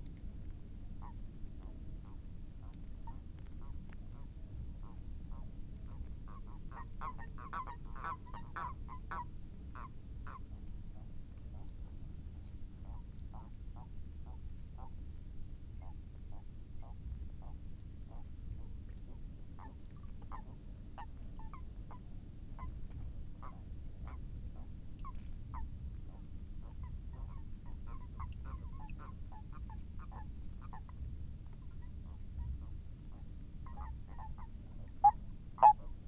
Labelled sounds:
Common Toad (Bufo bufo)
- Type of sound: advertisement call